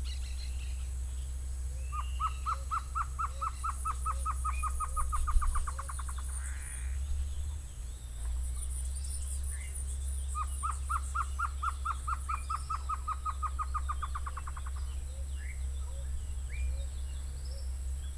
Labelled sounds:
Great Antshrike (Taraba major)
- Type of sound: song